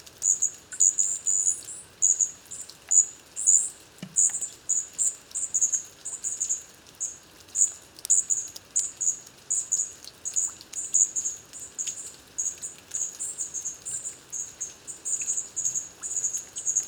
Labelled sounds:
Tasmanian Scrubwren (Sericornis humilis)
- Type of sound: call